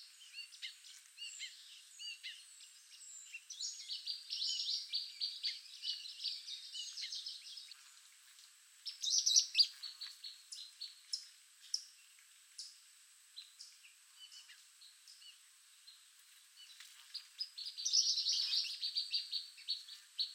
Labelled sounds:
Northern Tufted Flycatcher (Mitrephanes phaeocercus)
- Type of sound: call